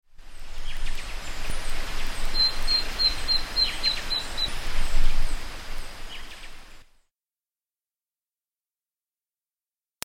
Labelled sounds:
Ochre-rumped Antbird (Drymophila ochropyga)
- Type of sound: call
- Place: Parque Estadual Itaberaba - Guarulhos, SP, Brazil
- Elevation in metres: 1050
- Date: 2010-01-25 07:30